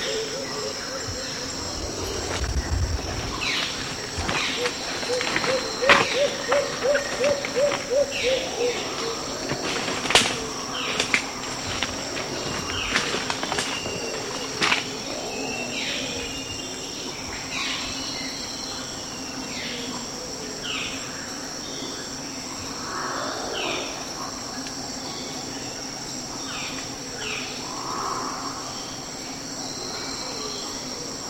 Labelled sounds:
Wallace's Fruit Dove (Ptilinopus wallacii)
- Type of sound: song